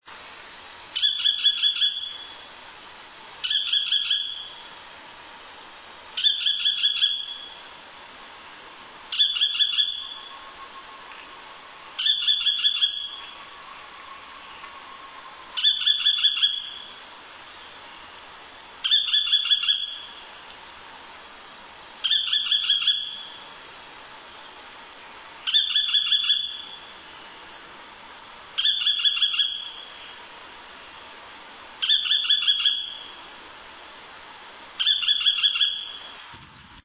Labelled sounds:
White-eyed Foliage-gleaner (Automolus leucophthalmus)
- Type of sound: call, song
- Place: Iguazu National Park (near Puerto Iguazú), Iguazú, Misiónes, Argentina
- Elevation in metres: 190
- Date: 1998-08-09 15:30
- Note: Calls of one individual of unknown sex, slowly moving in dense undergrowth